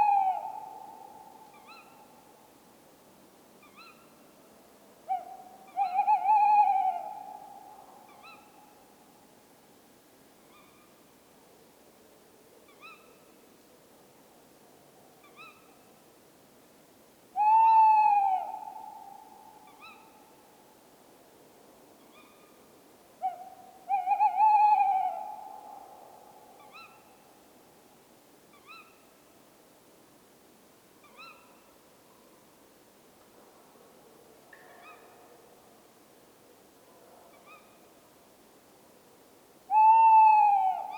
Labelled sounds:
Tawny Owl (Strix aluco)